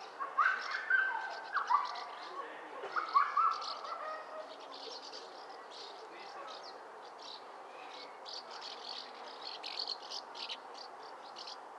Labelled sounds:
Common House Martin (Delichon urbicum)
- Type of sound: flight call